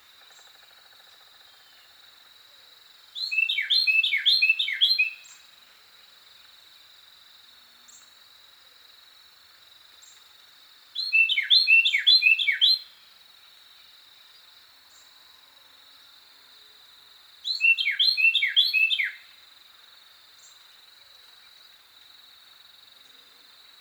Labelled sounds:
Carolina Wren (Thryothorus ludovicianus)
- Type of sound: song